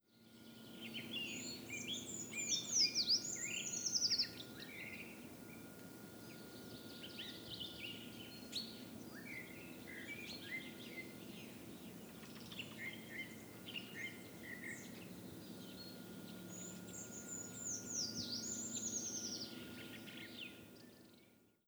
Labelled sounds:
Eurasian Treecreeper (Certhia familiaris)
- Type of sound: song
- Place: Gemeinde Dünserberg (near Dünserberg), Feldkirch, Vorarlberg, Austria
- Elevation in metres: 1500
- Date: 2024-03-20 10:30
- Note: wSNR 26db(ISO/ITU)